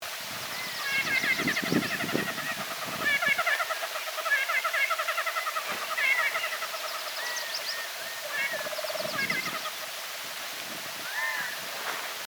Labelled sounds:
Lesser Nighthawk (Chordeiles acutipennis)
- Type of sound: call, flight call
- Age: adult
- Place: Cibola, La Paz County, Arizona, United States
- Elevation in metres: 70
- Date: 2020-05-19 05:30
- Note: Two individuals chasing each other in flight, about 25m away